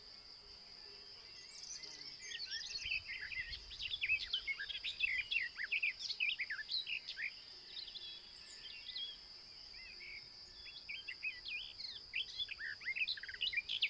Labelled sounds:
Garden Warbler (Sylvia borin)
- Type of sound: song
- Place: Villard St Christophe, France
- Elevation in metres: 1080
- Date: 2011-05-25 9:40